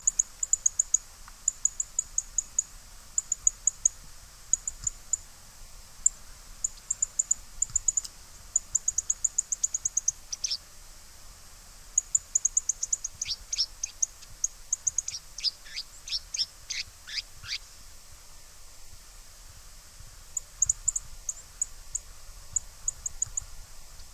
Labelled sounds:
Sagebrush Sparrow (Artemisiospiza nevadensis)
- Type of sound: call
- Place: Tacna area, AZ, United States
- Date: 2007-02-15 09:45